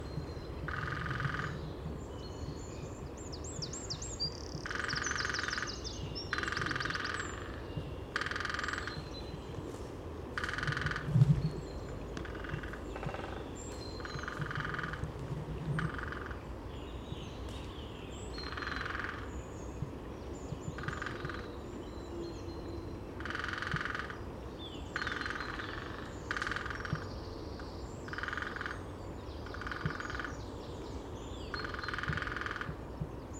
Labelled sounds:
Lesser Spotted Woodpecker (Dryobates minor)
- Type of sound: drumming
- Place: Great Britain (near Santon Downham), Suffolk, England, United Kingdom
- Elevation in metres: 10
- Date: 2020-03-03 07:43